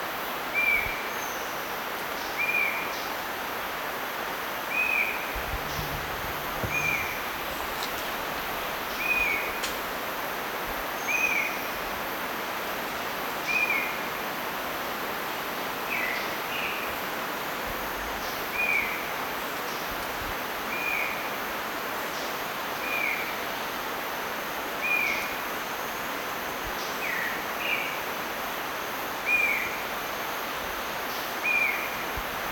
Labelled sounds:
White-chested Alethe (Chamaetylas fuelleborni)
- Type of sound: call